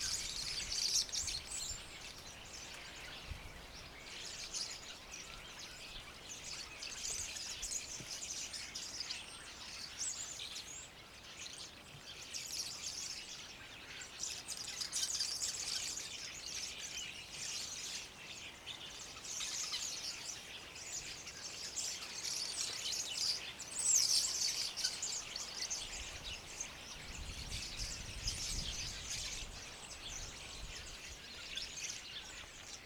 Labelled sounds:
Common Starling (Sturnus vulgaris)
- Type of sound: call